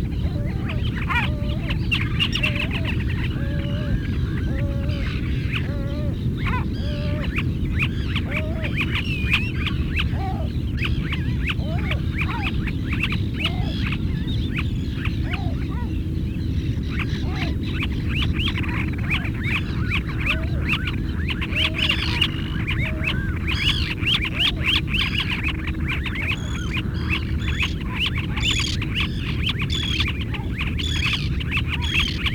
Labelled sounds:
Semipalmated Plover (Charadrius semipalmatus)
- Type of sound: call